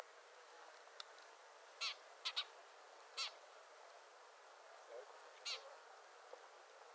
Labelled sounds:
Iago Sparrow (Passer iagoensis)
- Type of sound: call
- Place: Cidade Vehla, Ribeira Grande de Santiago, Ribeira Grande de Santiago, Cape Verde
- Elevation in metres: 100
- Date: 2022-04-13 09:30